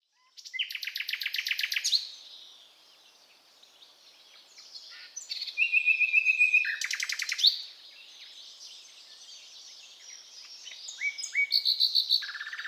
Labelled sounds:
Common Nightingale (Luscinia megarhynchos)
- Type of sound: song
- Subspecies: megarhynchos
- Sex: male
- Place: Dorpzicht, De Cocksdorp, Texel, Noord-Holland, Netherlands
- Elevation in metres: 0
- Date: 2021-05-13 07:00